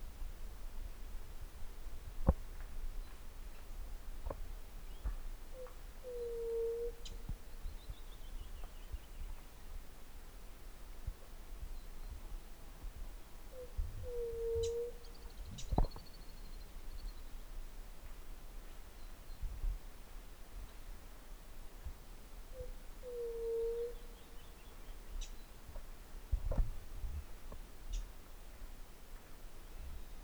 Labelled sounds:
White-tipped Dove (Leptotila verreauxi)
- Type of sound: song